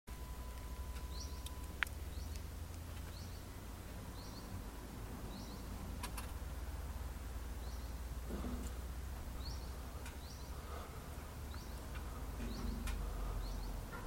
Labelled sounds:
Common Chiffchaff (Phylloscopus collybita)
- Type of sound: call
- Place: Fano, Provincia di Pesaro e Urbino, Marche, Italy
- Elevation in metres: 20
- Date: 2018-01-15 13:00
- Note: It's a Phylloscopus...but it's a collybita or can be some ssp in your opinion?